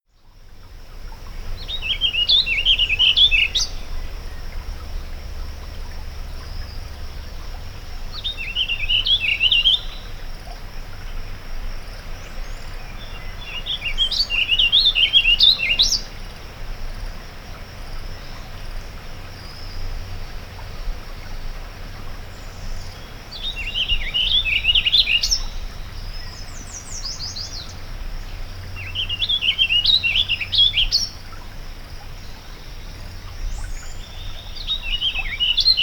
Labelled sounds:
Warbling Vireo (Vireo gilvus)
- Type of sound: song
- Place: Porcupine Creek, 6 km E of St. Marie, Valley County, Montana, United States
- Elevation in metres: 750
- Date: 2015-06-17
- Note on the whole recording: Field Number: MT2015 JRS 02; streamside cottonwood canopy; morning